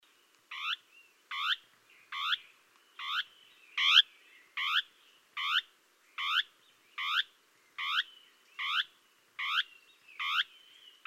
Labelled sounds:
Dusky Tapaculo (Scytalopus fuscus)
- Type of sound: song
- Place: Parque Nacional La Campana, Sector Cajón, V Región, Chile
- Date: 2018-12-09 07:00